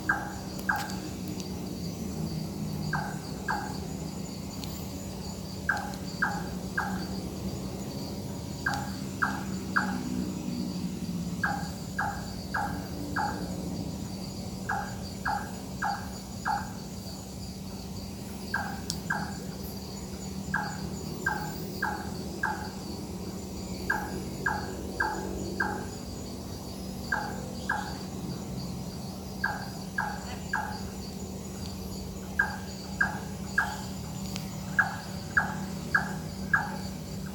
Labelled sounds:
Large-tailed Nightjar (Caprimulgus macrurus)
- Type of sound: song
- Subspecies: schlegelii
- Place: Charles Darwin University, Darwin Municipality, Northern Territory, Australia
- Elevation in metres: 10
- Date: 2021-06-17 18:53